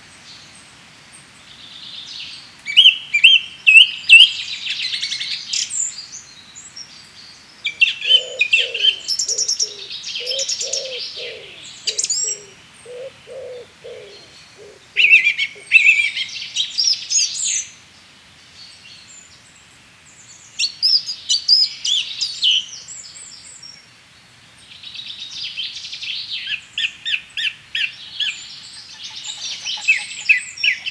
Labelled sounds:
Song Thrush (Turdus philomelos)
- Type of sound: song